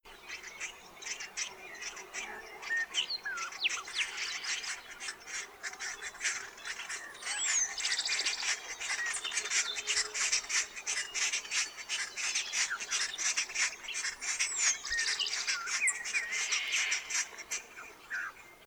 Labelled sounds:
Band-backed Wren (Campylorhynchus zonatus)
- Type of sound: song
- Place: El Astillero, Reserva Comunal, San Bartolomé Milpas Altas, Sacatepequez, Guatemala
- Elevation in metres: 2300
- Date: 2013-04-19 08:00
- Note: also observed a similar but larger birds. But almost certainly is C. zonatus